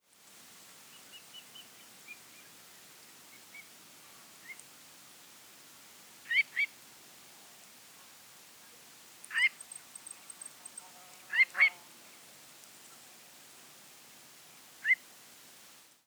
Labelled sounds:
Little Curlew (Numenius minutus)
- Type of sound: call
- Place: The Common (Dampier Creek saltmarsh), Australia
- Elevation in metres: 10
- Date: 2023-10-15 17:15
- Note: Grazed grassland. Recording amplified to -12dB, noise reduction throughout, and high pass filter (to 500 Hz) applied in Audacity